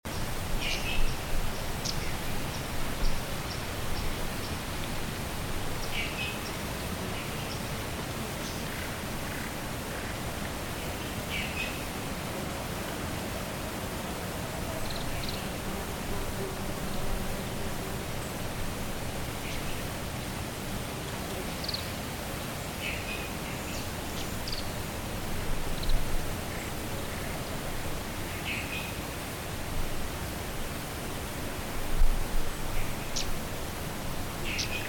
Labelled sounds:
White-banded Swallow (Atticora fasciata)
- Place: PNN Chiribiquete, cunaré- Amú, Colombia
- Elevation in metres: 350
- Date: 2001-01-02